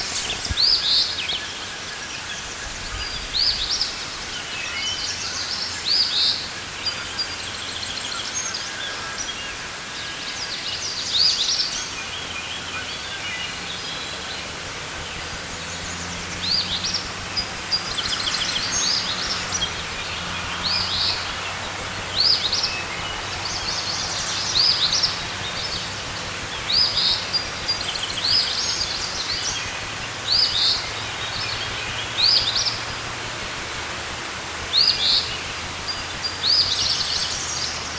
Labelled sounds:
Eastern Phoebe (Sayornis phoebe)
- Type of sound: song
- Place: Delaware Water Gap area, Warren Co., NJ, United States
- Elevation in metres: 120
- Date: 2020-05-25 09:00